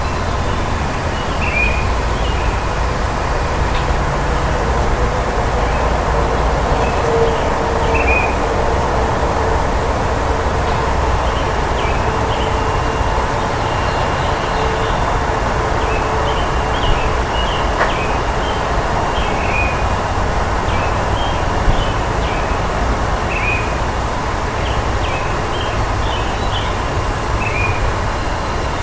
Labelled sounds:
Tufted Titmouse (Baeolophus bicolor)
- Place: Yard, Croton, New York, United States
- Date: 2015-04-18 10:30